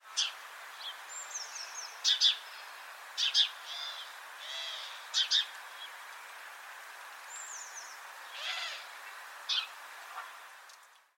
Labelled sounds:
House Sparrow (Passer domesticus)
- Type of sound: call
- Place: Brederolaan, Eindhoven, Noord-Brabant, Netherlands
- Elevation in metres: 20
- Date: 2023-02-02 09:37